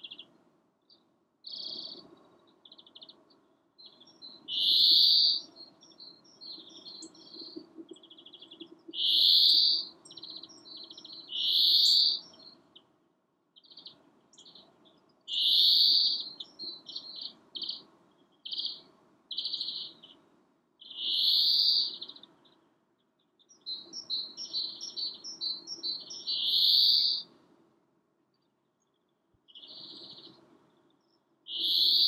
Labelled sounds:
European Greenfinch (Chloris chloris)
- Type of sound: song